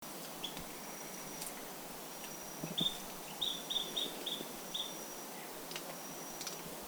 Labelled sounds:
Hangnest Tody-Tyrant (Hemitriccus nidipendulus)
- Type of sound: song
- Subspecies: nidipendulus
- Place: Conde, State of Bahia, Brazil
- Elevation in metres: 100
- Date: 2014-02-01 06:00
- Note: FCF744 - Fonoteca Casa da Floresta